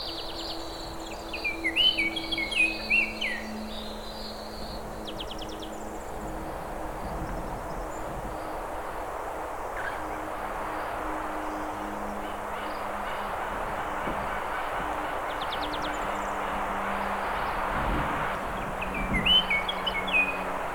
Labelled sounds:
Scott's Oriole (Icterus parisorum)
- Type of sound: song
- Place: San Antonio de las Alanzas, Coahuila, Mexico
- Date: 2000-05-31 08:00
- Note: ID certainty 100%. (Archiv. tape 101 side B track 28 seq. A)